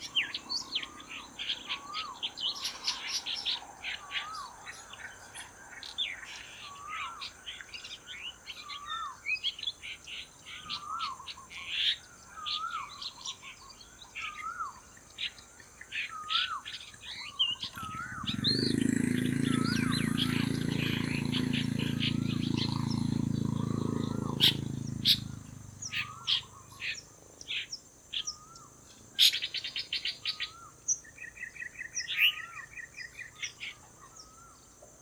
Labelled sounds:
Chestnut-tailed Starling (Sturnia malabarica)